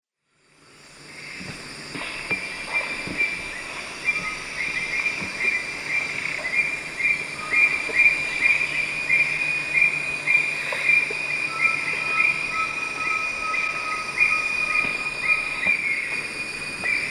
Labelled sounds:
Crested Eagle (Morphnus guianensis)
- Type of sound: (flight?) calls
- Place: Sucumbíos: 'Sacha Lodge', n bank Río Napo, Ecuador
- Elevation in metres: 220